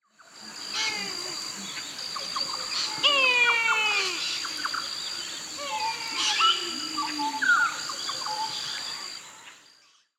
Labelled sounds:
Brahminy Kite (Haliastur indus)
- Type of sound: song
- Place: Sweetwater Lake, Lakefield NP, Queensland, Australia
- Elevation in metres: 20
- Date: 2018-09-02 06:30